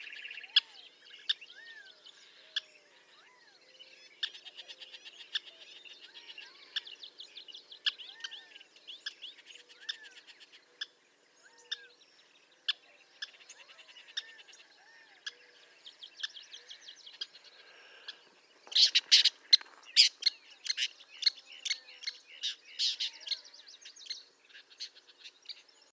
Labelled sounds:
Western Kingbird (Tyrannus verticalis)